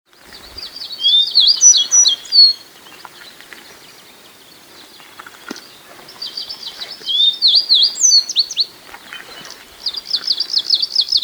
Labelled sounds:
Grey Bunting (Emberiza variabilis)
- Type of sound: song
- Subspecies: musica
- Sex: male
- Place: Ust-Bolsheretsky District, Kamchatka Krai, Russian Federation
- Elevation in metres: 600
- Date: 2019-06-28 11:30
- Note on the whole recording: Same bird as XC489517 and XC489518. Singing from the crown of a tree, but not free from the top. Perhaps about 5m up